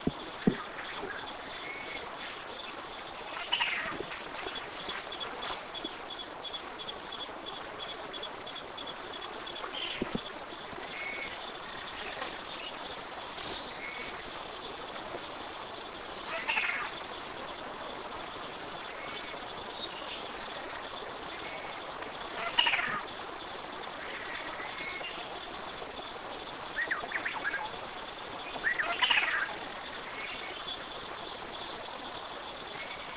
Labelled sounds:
Squirrel Cuckoo (Piaya cayana)
- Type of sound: song
- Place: Llanos - Hato El Cedral, Venezuela
- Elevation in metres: 50